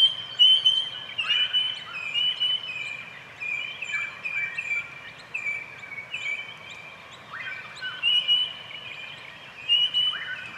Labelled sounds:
Noisy Miner (Manorina melanocephala)
- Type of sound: dawn song